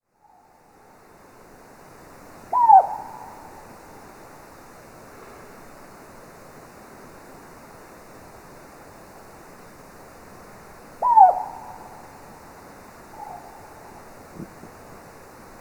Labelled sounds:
Collared Scops Owl (Otus lettia)
- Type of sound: song
- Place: Doi Chiang Dao, Den Ya Kat substation, Thailand
- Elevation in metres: 1500
- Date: 2014-12-20 05:15